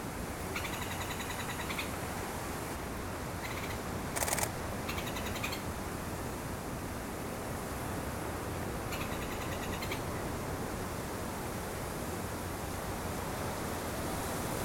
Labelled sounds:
Hoffmann's Woodpecker (Melanerpes hoffmannii)
- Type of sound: call
- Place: Hotel Bougainvillea, Costa Rica
- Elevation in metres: 1200
- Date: 2020-03-01 07:30